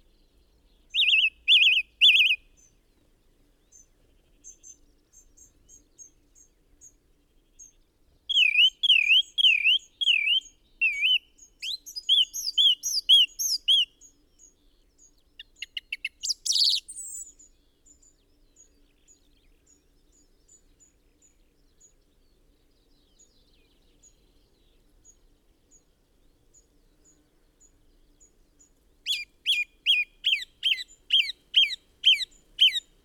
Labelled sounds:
Song Thrush (Turdus philomelos)
- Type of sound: song